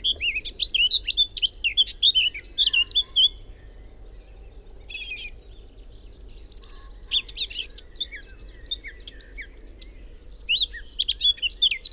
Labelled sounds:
Eurasian Blackcap (Sylvia atricapilla)
- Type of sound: song